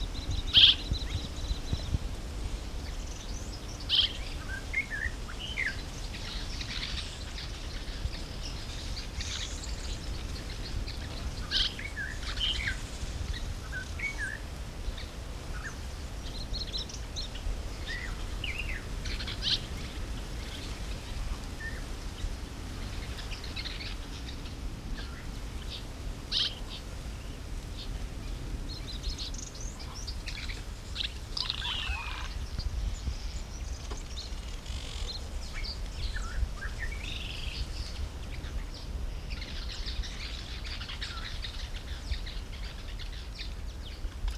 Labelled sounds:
South African Cliff Swallow (Petrochelidon spilodera)